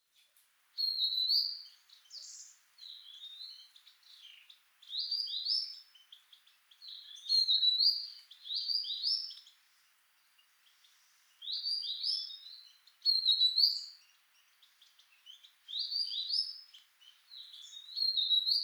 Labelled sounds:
Grey-headed Canary-flycatcher (Culicicapa ceylonensis)
- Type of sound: song
- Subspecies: calochrysea
- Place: Tad Kuang Si (spring area), Luang Prabang, Laos
- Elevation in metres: 600
- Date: 2020-12-28 09:00